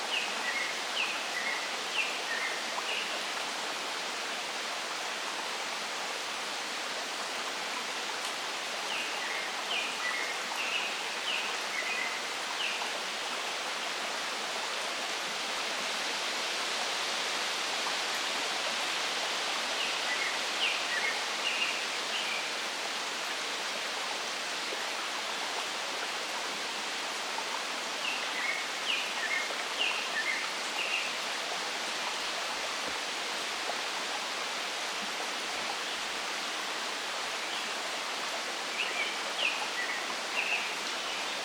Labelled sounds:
Scarlet Tanager (Piranga olivacea)
- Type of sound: song
- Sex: male
- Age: adult
- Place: Morton Cutoff Rd, Oxford Co., Maine, United States
- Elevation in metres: 480
- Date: 2017-06-09 14:25
- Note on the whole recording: natural vocalization by a stream